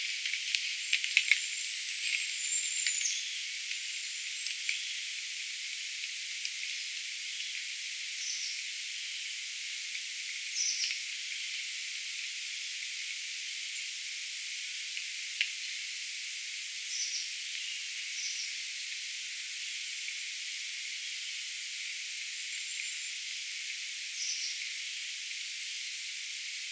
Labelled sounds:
European Crested Tit (Lophophanes cristatus)
- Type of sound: call